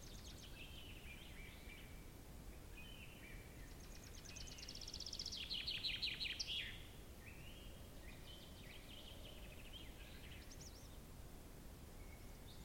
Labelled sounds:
Common Chaffinch (Fringilla coelebs)
- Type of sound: song